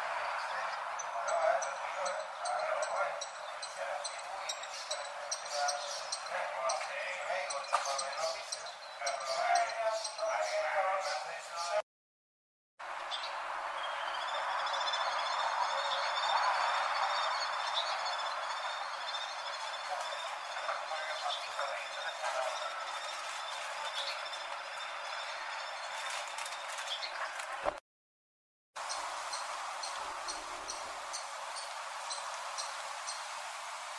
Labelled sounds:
Common Kestrel (Falco tinnunculus)